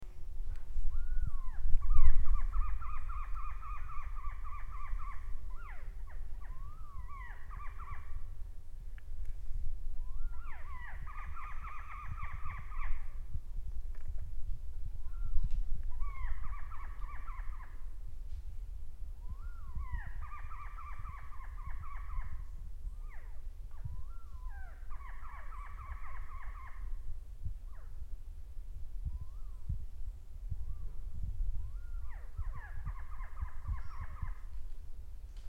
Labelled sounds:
White-tipped Quetzal (Pharomachrus fulgidus)
- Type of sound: call
- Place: Sierra Nevada de Santa Marta, Magdalena, Colombia
- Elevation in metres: 1600
- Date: 2008-01-30 10:15
- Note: Bird(s) not seen, this time